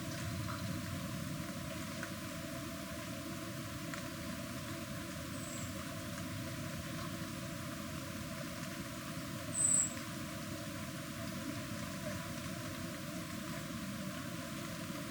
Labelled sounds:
Common Blackbird (Turdus merula)